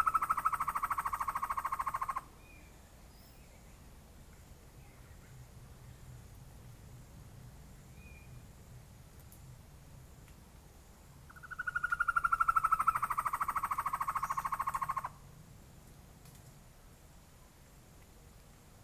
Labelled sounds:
Masked Antpitta (Hylopezus auricularis)
- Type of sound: song